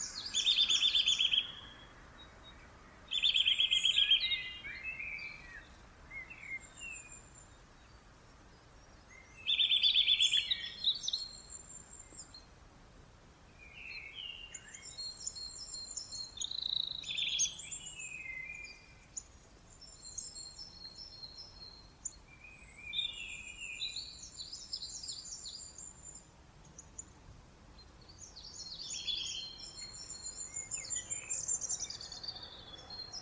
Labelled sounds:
Eurasian Nuthatch (Sitta europaea)
- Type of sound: song
- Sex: male
- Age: adult
- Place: Monte do Sameiro, Braga, Portugal
- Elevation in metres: 500
- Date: 2023-03-24 16:35